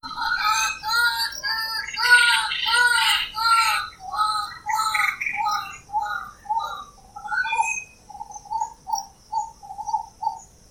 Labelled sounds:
White-breasted Waterhen (Amaurornis phoenicurus)
- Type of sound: duet
- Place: Dankuni, Hooghly, West Bengal, India
- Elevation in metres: 10
- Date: 2020-07-07 08:30